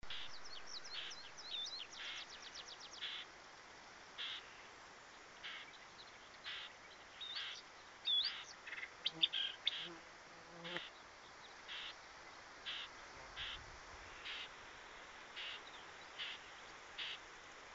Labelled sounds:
Common Whitethroat (Curruca communis)
- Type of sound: alarm call
- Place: Cheboksary, gorod Cheboksary, Chuvashia, Russian Federation
- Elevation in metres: 170
- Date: 2013-06-15 13:00